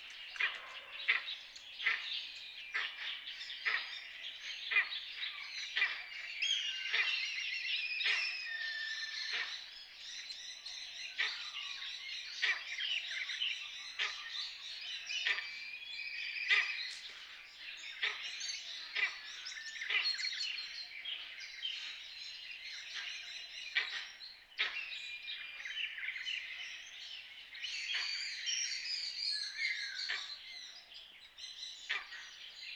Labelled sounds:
Steppe Eagle (Aquila nipalensis)
- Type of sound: call